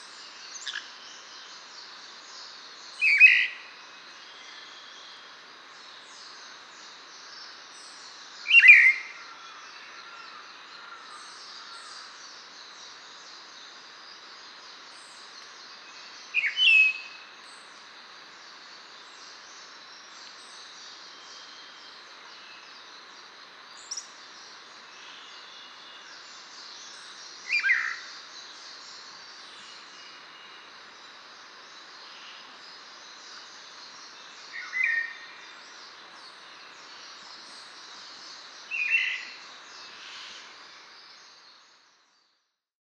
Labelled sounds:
Amami Thrush (Zoothera major)
- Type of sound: song